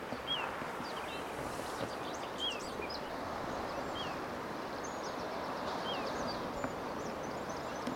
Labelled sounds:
Little Ringed Plover (Charadrius dubius)
- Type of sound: flight call
- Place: Hœdic, Morbihan, Bretagne, France
- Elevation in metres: 10
- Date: 2020-04-13 10:00